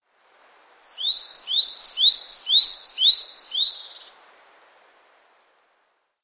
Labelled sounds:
Coal Tit (Periparus ater)
- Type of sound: song
- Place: Kirkonkylä, Luhanka, Central Finland, Finland
- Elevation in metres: 80
- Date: 2008-03-09 07:00